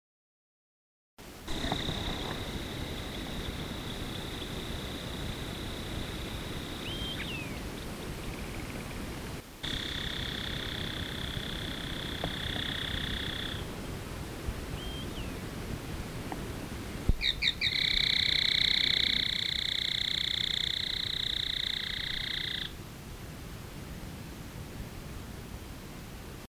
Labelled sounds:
Paramo Tapaculo (Scytalopus opacus)
- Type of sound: song
- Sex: male
- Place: Tungurahua: 1 km SE Lag. del Tambo, Cordillera de los Llanganates, Ecuador
- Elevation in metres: 3700
- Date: 1992-05-03 06:30
- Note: Collected (ZMUC, skeleton). Tape ref. ILA 151-152, 153-154, -156